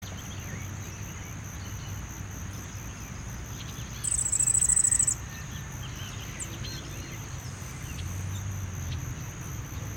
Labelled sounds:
Yellow-faced Grassquit (Tiaris olivaceus)
- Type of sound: song
- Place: La Fortuna, San Carlos, Provincia de Alajuela, Costa Rica
- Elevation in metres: 800
- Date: 2017-01-13 06:00